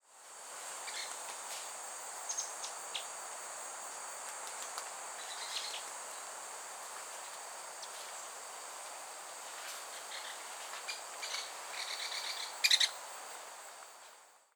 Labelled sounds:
Grey-capped Pygmy Woodpecker (Yungipicus canicapillus)
- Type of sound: call, subsong
- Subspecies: auritus
- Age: adult
- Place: Kirirom National Park (near Traeng Trayueng), Phnom Sruoch, Kampong Speu Province, Cambodia
- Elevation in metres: 650
- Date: 2023-09-17 10:30